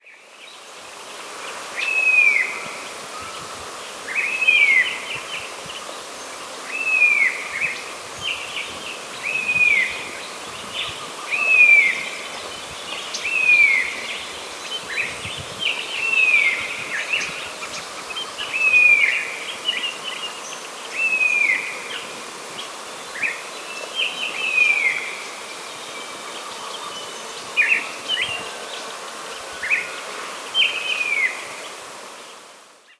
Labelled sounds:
Chestnut-sided Shrike-Vireo (Vireolanius melitophrys)
- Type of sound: song
- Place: Manzanillo, Villa Aldama, Veracruz, Mexico
- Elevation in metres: 2400
- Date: 2017-03-30 09:30